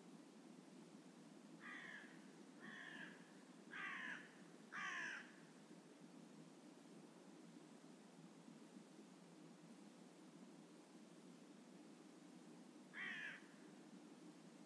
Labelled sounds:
Carrion Crow (Corvus corone)